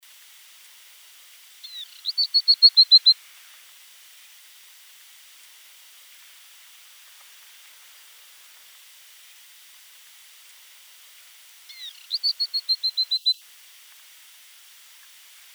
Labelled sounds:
Asian Desert Warbler (Curruca nana)
- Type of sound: song
- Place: Sevrei, Umnugovi, Mongolia
- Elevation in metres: 1300
- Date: 2019-05-28 08:36